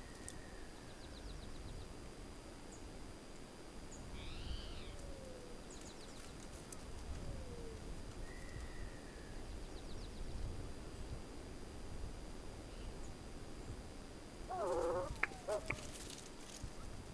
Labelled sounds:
Montezuma Quail (Cyrtonyx montezumae)
- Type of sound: call
- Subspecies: mearnsi
- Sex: female, male
- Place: Onion Saddle, Chiricahua Mountains, Cochise County, Arizona, United States
- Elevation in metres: 2200
- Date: 2013-04-21 07:10
- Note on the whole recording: This was the male (no 2) that had run closer to the original singing bird, and was joined by a female; these are the interactions of the two at close range, including them crunching through vegetation; not sure what the mechanical ? noise at the start and after 0:27 is other than it was by the quail (wing flaps?); per BNA, no mechanical sounds known, but this sounds like purposeful mechanical noise Male No 1 heard in background